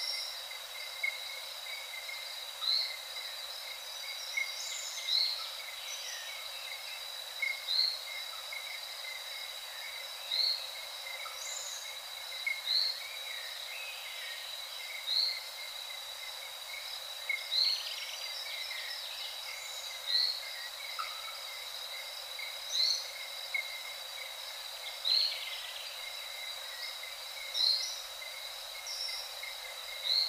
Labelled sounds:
Bearded Bellbird (Procnias averano)
- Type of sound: aberrant, song
- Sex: male
- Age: adult
- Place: Antigo Aeroporto do Crato, Crato, Ceará, Brazil
- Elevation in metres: 950
- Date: 2021-01-23 07:30